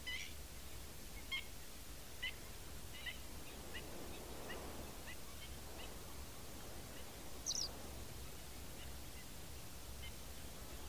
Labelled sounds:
Western Yellow Wagtail (Motacilla flava)
- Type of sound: song